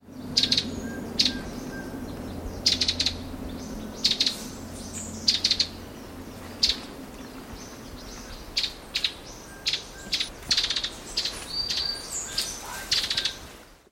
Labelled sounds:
Coraya Wren (Pheugopedius coraya)
- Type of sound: call
- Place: La Escalera, Bolívar, Venezuela
- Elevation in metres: 1400
- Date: 2015-02-10 10:30